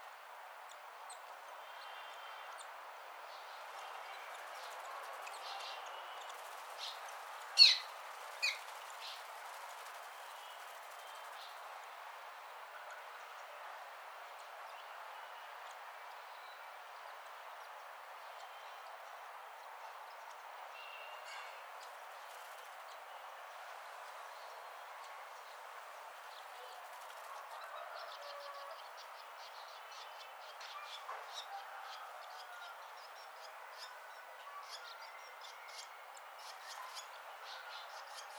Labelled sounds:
Chestnut-collared Swallow (Petrochelidon rufocollaris)